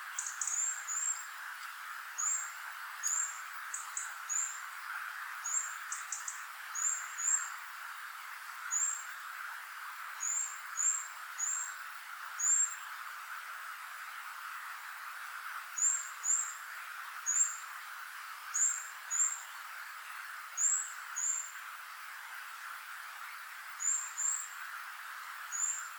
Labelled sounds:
Goldcrest (Regulus regulus)
- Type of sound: call